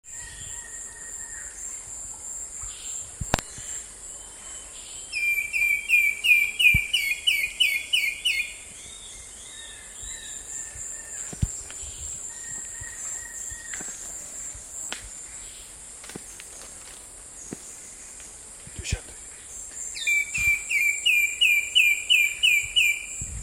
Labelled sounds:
Sooty Antbird (Percnostola fortis)
- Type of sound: song
- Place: Sani lodge, Napo, Ecuador
- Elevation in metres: 200
- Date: 2006-11-29 9:00